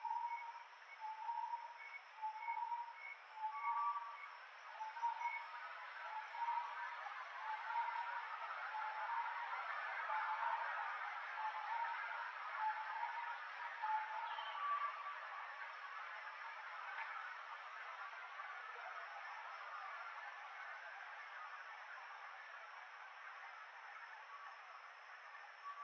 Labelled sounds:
Grey Tinamou (Tinamus tao)
- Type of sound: song